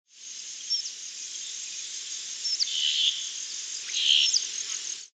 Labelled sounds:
White-breasted Cuckooshrike (Ceblepyris pectoralis)
- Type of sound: call
- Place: Mkushi farm region, Central province, Zambia
- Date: 2017-12-15 08:30